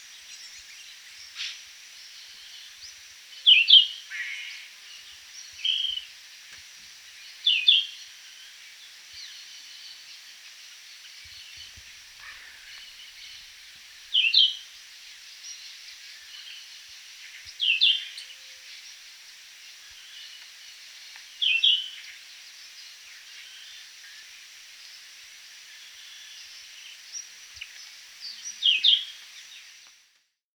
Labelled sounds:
Chivi Vireo (Vireo chivi)
- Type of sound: song